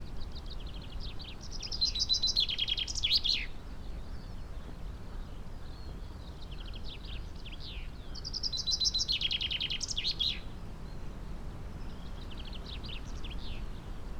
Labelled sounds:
Common Chaffinch (Fringilla coelebs)
- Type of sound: song
- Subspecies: coelebs
- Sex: male
- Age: adult
- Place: Ryedale District (near East Lutton), North Yorkshire, England, United Kingdom
- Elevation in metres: 90
- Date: 2023-03-12 08:02